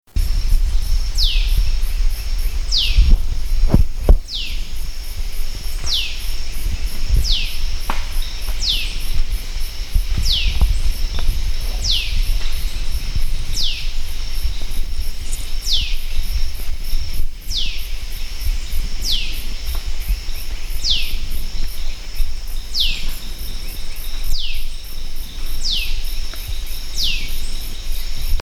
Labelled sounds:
White-winged Shrike-Tanager (Lanio versicolor)
- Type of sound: song
- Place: Pantiacolla Lodge, Manu, Madre de Dios, Peru
- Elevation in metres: 600
- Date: 2003-09-12 10:30